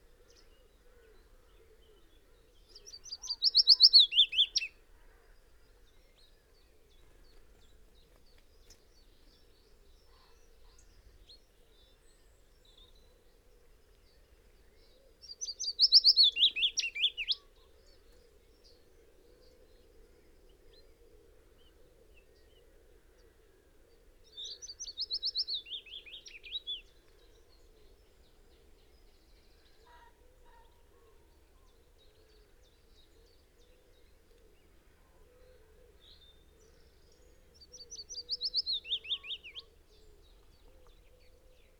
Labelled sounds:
Willow Warbler (Phylloscopus trochilus)
- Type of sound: song
- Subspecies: trochilus
- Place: Ryedale District, (near West Lutton), North Yorkshire, England, United Kingdom
- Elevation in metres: 100
- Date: 2021-05-02 07:08